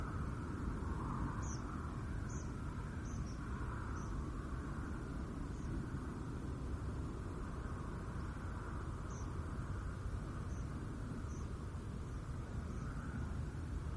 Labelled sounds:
Tree Pipit (Anthus trivialis)
- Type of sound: call, flight call
- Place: Region Hannover (near Uetze), Niedersachsen, Germany
- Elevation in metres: 50
- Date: 2021-08-25 07:15
- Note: Tascam DR-05X –DayMiG recording - not modified. Habitat: Edge of a forest with fields. Any help very much appreciated